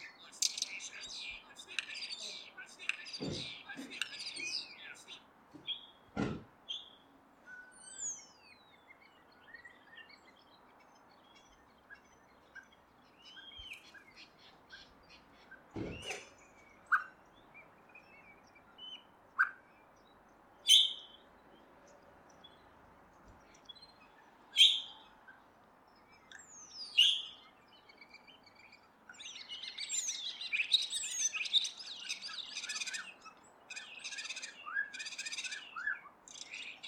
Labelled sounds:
Common Starling (Sturnus vulgaris)
- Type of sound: song